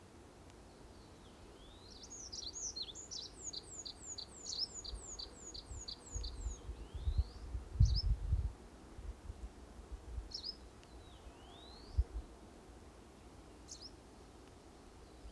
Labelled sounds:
Olive-backed Pipit (Anthus hodgsoni)
- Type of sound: song
- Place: Bei Mu-Ping area, Wolong-Balang Shan highway, Sichuan, China
- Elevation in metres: 3300
- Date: 2022-06-15 10:24